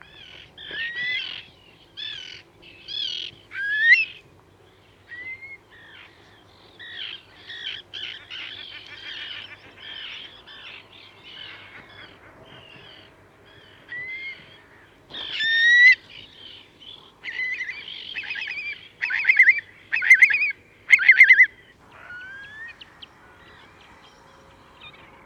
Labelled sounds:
Eurasian Curlew (Numenius arquata)
- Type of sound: flight call, various calls
- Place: Hyères, Var, Provence-Alpes-Côte d'Azur, France
- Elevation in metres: 0
- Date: 2017-08-23 19:00